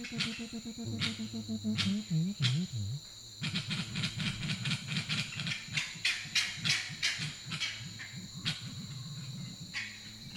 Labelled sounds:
Grey-winged Trumpeter (Psophia crepitans)